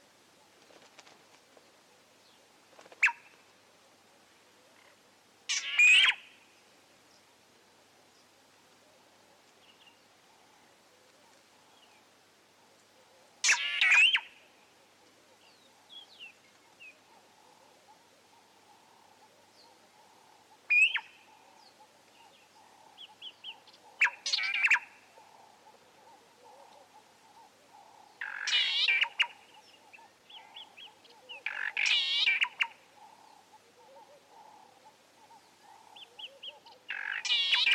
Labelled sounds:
Crimson-breasted Shrike (Laniarius atrococcineus)